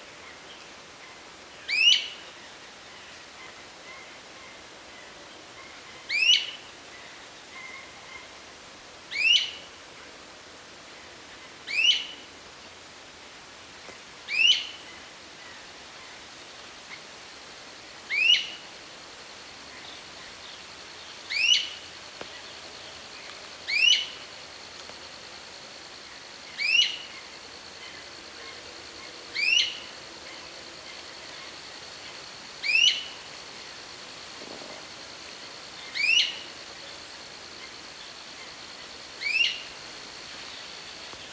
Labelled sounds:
Great Crested Flycatcher (Myiarchus crinitus)
- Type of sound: call